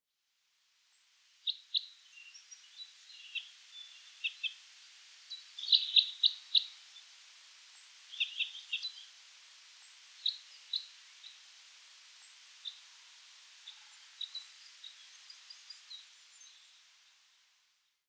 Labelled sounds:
Red Crossbill (Loxia curvirostra)
- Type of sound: call
- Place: Vierhouterbosch, Netherlands
- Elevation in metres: 50
- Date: 2020-04-08 07:37